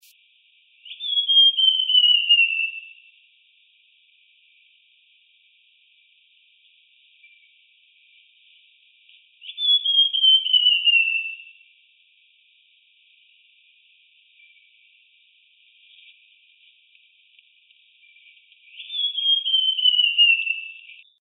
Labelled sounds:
Grey Sibia (Heterophasia gracilis)
- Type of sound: song
- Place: Mount Victoria, Chin State, Myanmar
- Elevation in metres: 3100
- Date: 2020-03-12 09:00